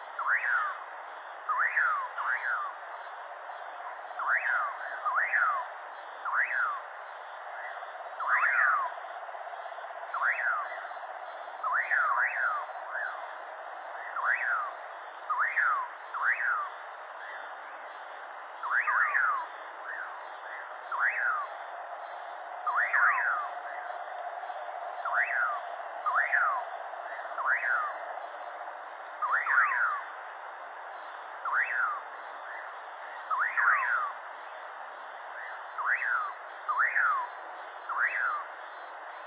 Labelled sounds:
Pauraque (Nyctidromus albicollis)
- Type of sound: song